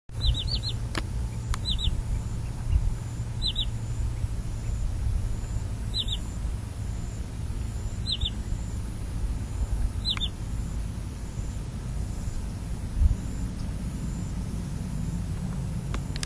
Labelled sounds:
Wood Sandpiper (Tringa glareola)
- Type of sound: call
- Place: Inashiki-shi, Ibaraki-ken, Japan
- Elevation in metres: 0
- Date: 2010-08-18 11:00